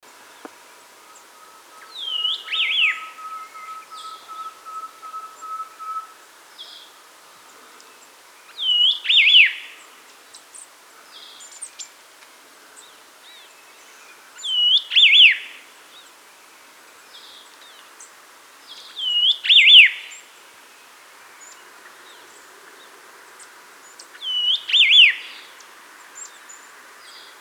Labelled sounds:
Black-faced Laughingthrush (Trochalopteron affine)
- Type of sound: song
- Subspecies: bethelae
- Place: Chele La, Haa, Bhutan
- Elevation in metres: 3800
- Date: 2019-11-18 07:28